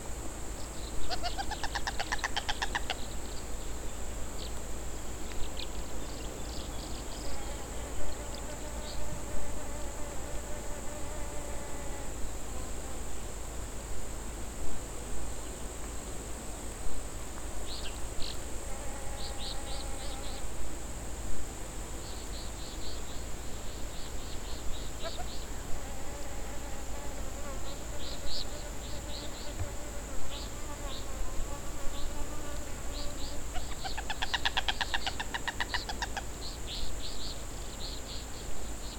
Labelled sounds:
Wattled Jacana (Jacana jacana)
- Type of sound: call
- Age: adult
- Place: Victoria, Entre Ríos, Argentina
- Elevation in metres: 10
- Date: 2022-07-19 13:30
- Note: Individuo en vegetación palustre del Arroyo San Marquitos en temporada seca. (Altura Rio Paraná Rosario: 0.80m) Individual in marshy vegetation of the San Marquitos river in the dry season. (Height of the Paraná Rosario River: 0.80m)